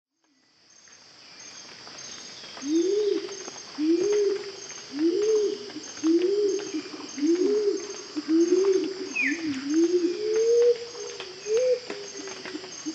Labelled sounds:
Pink-spotted Fruit Dove (Ptilinopus perlatus)
- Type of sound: song
- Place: near Malagufuk, Klasow Valley, Sorong, Papua Barat, Indonesia
- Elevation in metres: 100
- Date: 2019-08-19 07:00
- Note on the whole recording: Both 'see-saw' and 'hoo' series in this cut